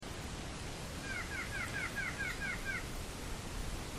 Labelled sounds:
Variable Antshrike (Thamnophilus caerulescens)
- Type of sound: song
- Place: Banhado do Maçarico, Rio Grande, Rio Grande do Sul, Brazil
- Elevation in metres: 15
- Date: 2011-08-05 10:00
- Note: After playback; in small forest amidst grassland bordering wetland